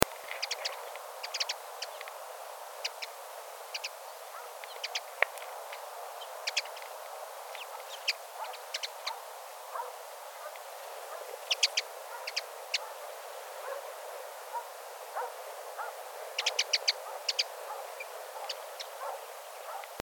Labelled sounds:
Common Linnet (Linaria cannabina)
- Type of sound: call, flight call
- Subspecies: harterti
- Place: Maxorata (near La Oliva), Las Palmas, Canary Islands, Spain
- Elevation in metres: 50
- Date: 2012-02-25 11:07